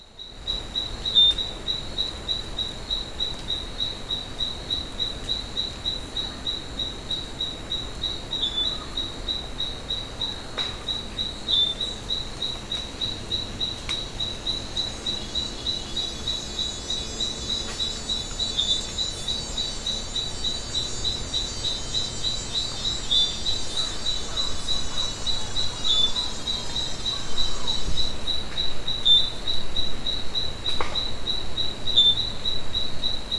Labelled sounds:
Fiery-capped Manakin (Machaeropterus pyrocephalus)
- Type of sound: song
- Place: Cachuela Esperanza, Beni, BO, Bolivia
- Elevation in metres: 150
- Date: 2005-10-09 09:25
- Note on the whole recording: track T83. Habitat: Interior of secondary forest close to Guayaramerin road. Weather: Clear; humid. Perch height: ?m. Distance to observer: ?m. Id-ed by: Voice. Sex of main vocalizer: M. Number vocalizing: 1